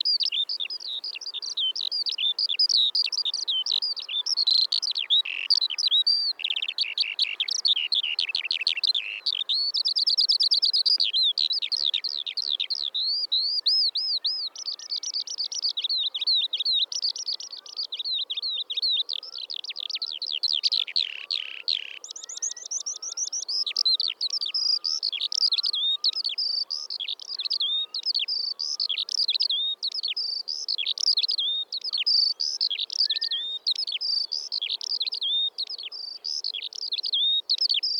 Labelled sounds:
Eurasian Skylark (Alauda arvensis)
- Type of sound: song
- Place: Northumberland, England, United Kingdom
- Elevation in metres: 200
- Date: 1998-05-14 11:00
- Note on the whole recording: unbroken 4 minute song